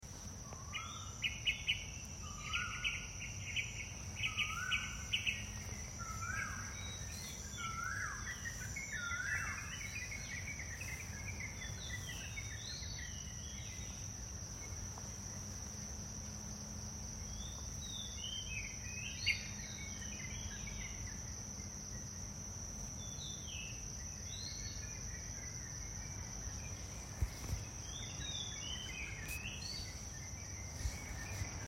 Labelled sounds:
Yellow-vented Bulbul (Pycnonotus goiavier)